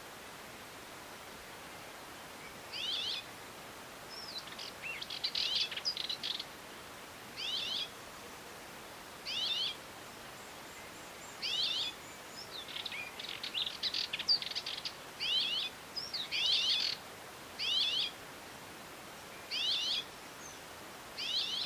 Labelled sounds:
Rock Sparrow (Petronia petronia)
- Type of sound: call